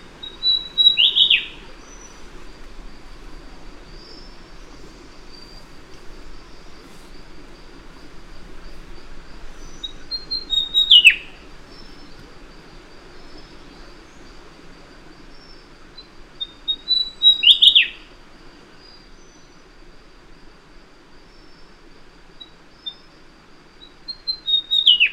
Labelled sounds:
Grey-bellied Tesia (Tesia cyaniventer)